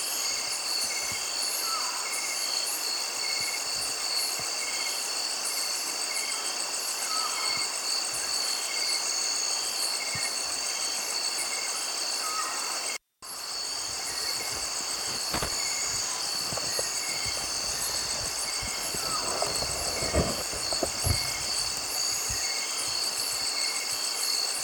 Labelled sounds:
Romblon Hawk-Owl (Ninox spilonotus)